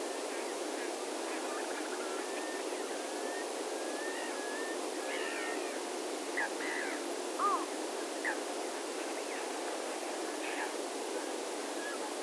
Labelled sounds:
Eurasian Bittern (Botaurus stellaris)
- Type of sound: nocturnal flight call
- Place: Neuer Rhein, Rheindelta, Vorarlberg, Austria
- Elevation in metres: 400
- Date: 2021-03-24 05:00
- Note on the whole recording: Sounds pretty good for Botaurus stellaris nocturnal flight call at (0:06), (0:22) and (0:44) ??